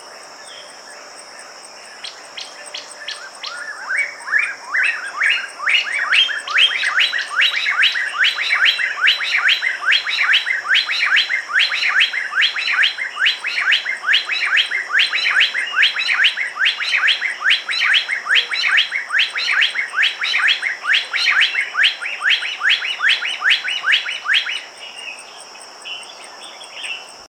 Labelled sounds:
Stone Partridge (Ptilopachus petrosus)
- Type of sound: song